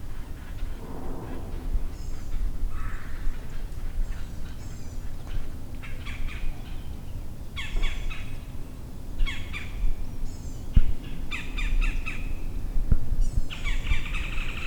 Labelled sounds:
Red-bellied Woodpecker (Melanerpes carolinus)